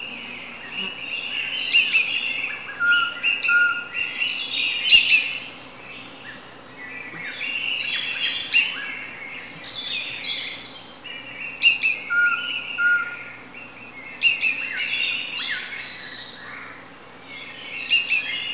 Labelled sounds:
Tamaulipas Pygmy Owl (Glaucidium sanchezi)
- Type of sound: song
- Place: Rancho El Cielo, Tamaulipas, Mexico
- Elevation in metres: 1000
- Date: 2000-06-04 16:00
- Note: ID certainty 100%. (Archiv. tape 103 side B track 28 seq. B)